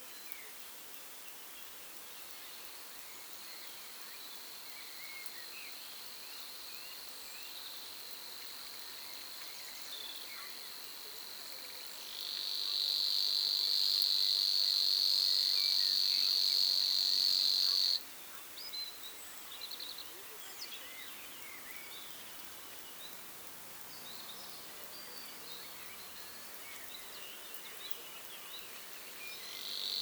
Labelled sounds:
Savi's Warbler (Locustella luscinioides)